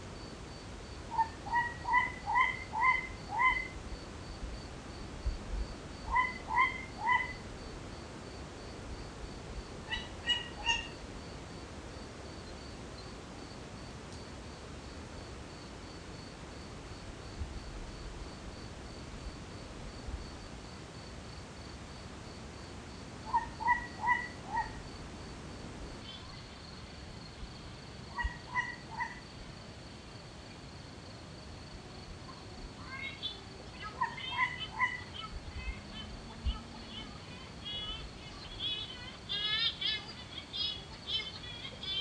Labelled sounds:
Long-eared Owl (Asio otus)
- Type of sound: call
- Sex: female
- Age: adult
- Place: Raminho, Açores, Portugal
- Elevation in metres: 140
- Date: 2022-07-05 22:30